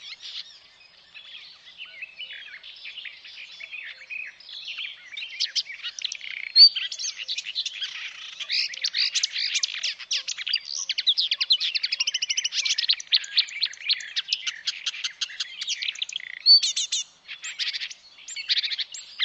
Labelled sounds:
Marsh Warbler (Acrocephalus palustris)
- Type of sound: song